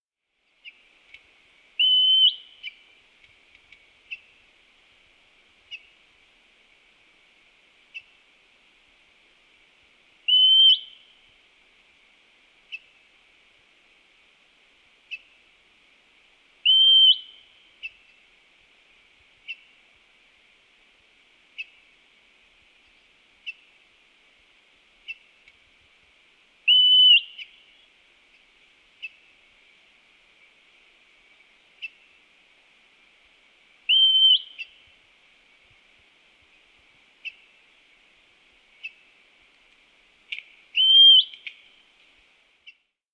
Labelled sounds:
Streak-throated Bush Tyrant (Myiotheretes striaticollis)